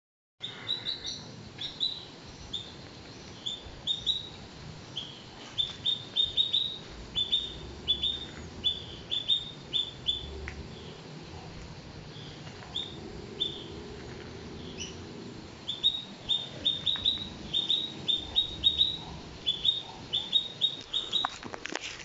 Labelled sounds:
Tiny Hawk (Accipiter superciliosus)
- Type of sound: call
- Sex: male
- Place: Canaan Farm, Sarapiqui., Costa Rica
- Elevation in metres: 60
- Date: 2020-07-21 15:30
- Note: An adult landed very close, it was calling for its chicks that are already hunting around our farm. This adult male hunted a bananaquit to feed its chick, but the chicks were not present at that moment, so I had clear views and close up